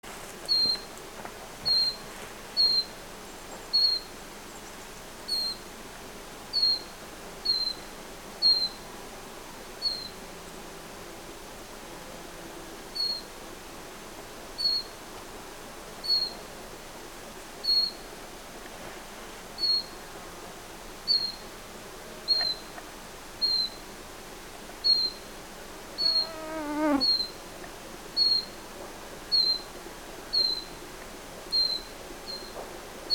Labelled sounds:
Common Chiffchaff (Phylloscopus collybita)
- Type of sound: alarm call
- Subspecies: tristis
- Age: adult
- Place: Khonuu, Momskiy Natsional'nyy Ulus, Respublika Sakha (Yakutiya), Russian Federation
- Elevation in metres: 190
- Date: 2018-07-10 09:30